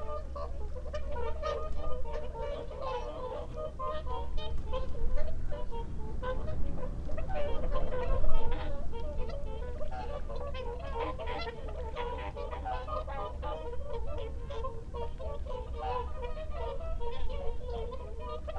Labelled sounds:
Whooper Swan (Cygnus cygnus)